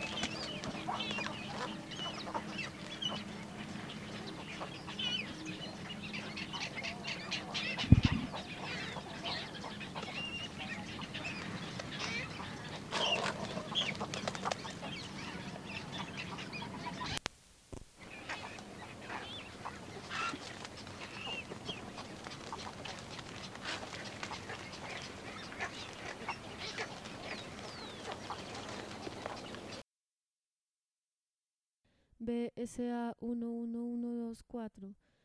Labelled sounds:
Western Cattle Egret (Bubulcus ibis)
- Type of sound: song